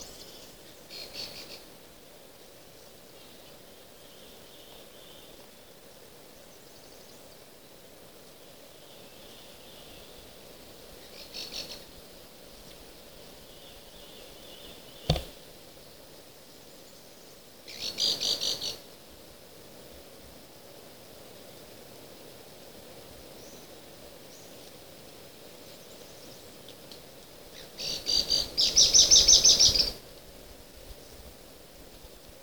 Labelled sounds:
Reiser's Tyrannulet (Phyllomyias reiseri)
- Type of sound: song
- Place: Poções, Bahia, Brazil
- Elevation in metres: 1000
- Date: 2016-10-26 09:00